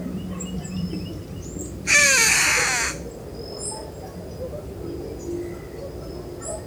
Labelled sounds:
Harris's Hawk (Parabuteo unicinctus)
- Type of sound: call
- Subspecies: unicinctus
- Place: Rio João Mendes, Niterói, Rio de Janeiro, Brazil
- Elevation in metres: 0
- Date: 2022-06-21 09:15